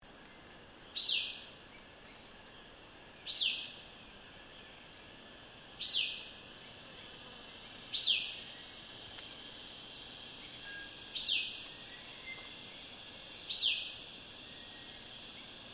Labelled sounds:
White-winged Cuckooshrike (Edolisoma ostentum)
- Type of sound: call
- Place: Negros; Mt. Canlaon, Philippines
- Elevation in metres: 950
- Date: 2010-05-06
- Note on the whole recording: Previously published on AVoCet as AV10770. Certainty: 100%. ID determined by: not seen. GPS: estimate from Google Earth